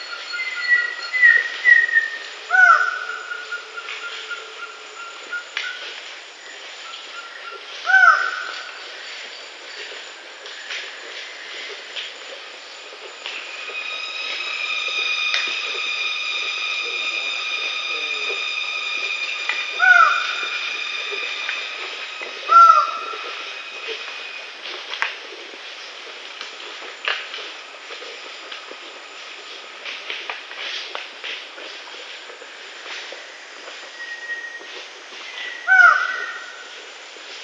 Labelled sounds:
Twelve-wired Bird-of-paradise (Seleucidis melanoleucus)
- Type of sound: call